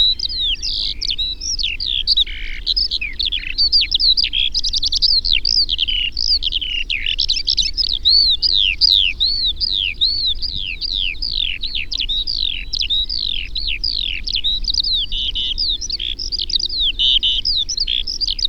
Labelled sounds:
Eurasian Skylark (Alauda arvensis)
- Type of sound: song